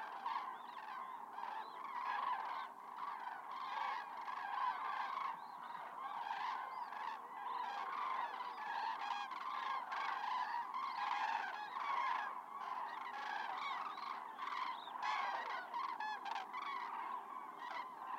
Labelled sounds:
Common Crane (Grus grus)